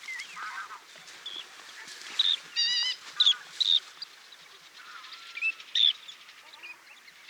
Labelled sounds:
Dunlin (Calidris alpina)
- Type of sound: flight call
- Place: Zavkhan, Uvs, Mongolia
- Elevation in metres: 1100
- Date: 2022-09-06 07:30